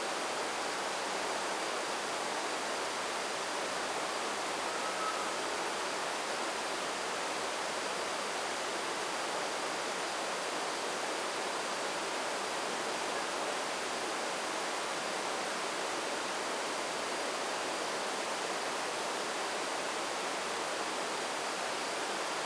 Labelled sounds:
Tawny Owl (Strix aluco)
- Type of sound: song